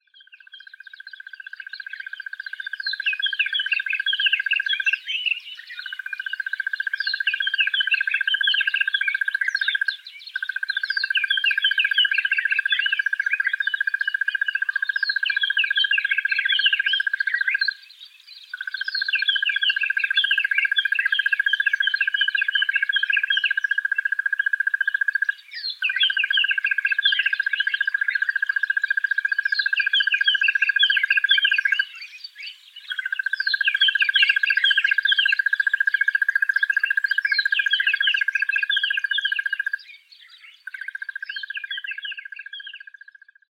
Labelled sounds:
Crested Barbet (Trachyphonus vaillantii)
- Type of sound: song
- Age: adult
- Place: City of Matlosana (near Klerksdorp), Southern DC, North West, South Africa
- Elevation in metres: 1400
- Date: 2021-10-31 05:00
- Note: Along gravel road in well wooded area